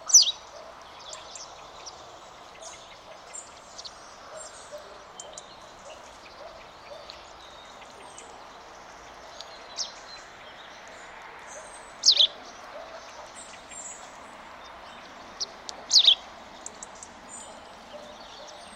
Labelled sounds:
White Wagtail (Motacilla alba)
- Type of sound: call